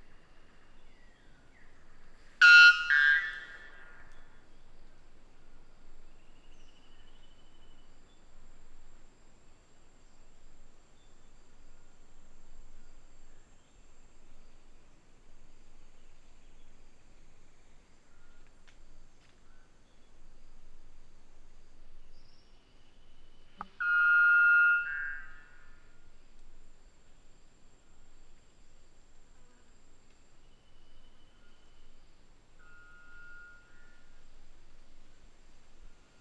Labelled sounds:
White Bellbird (Procnias albus)
- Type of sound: song